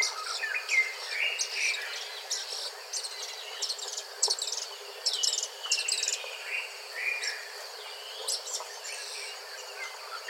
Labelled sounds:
White-browed Robin-Chat (Cossypha heuglini)
- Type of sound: call